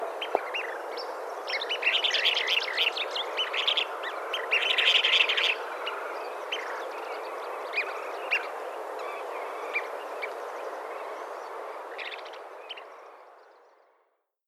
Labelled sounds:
Kentish Plover (Charadrius alexandrinus)
- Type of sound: call
- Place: S´Albufera, Mallorca, Spain
- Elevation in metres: 0
- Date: 2017-03-10 10:00